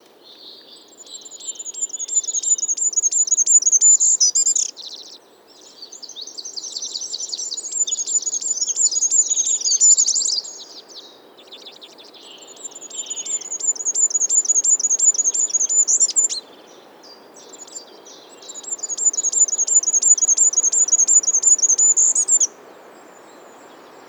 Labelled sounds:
Goldcrest (Regulus regulus)
- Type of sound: song
- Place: Harwood Forest, Northumberland, England, United Kingdom
- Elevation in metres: 280
- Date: 2008-05-13 11:00